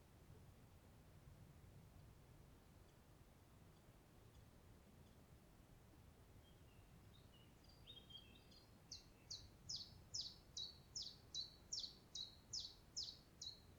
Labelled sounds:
Common Chiffchaff (Phylloscopus collybita)